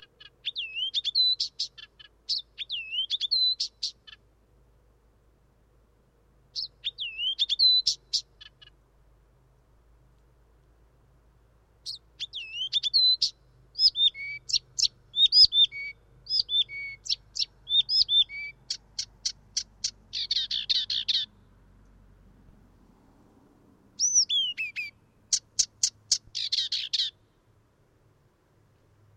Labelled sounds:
Blyth's Reed Warbler (Acrocephalus dumetorum)
- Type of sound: song